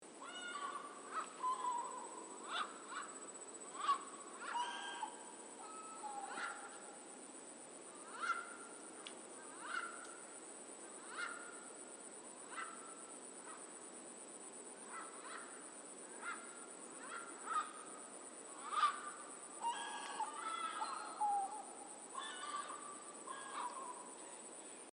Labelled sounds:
Grey-headed Fish Eagle (Haliaeetus ichthyaetus)
- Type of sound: call, song
- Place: Singapore central catchment reserve, Singapore
- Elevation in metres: 30
- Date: 2017-02-01 18:43
- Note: perched in dead tree 150m across the other side of the reservoir. call was very loud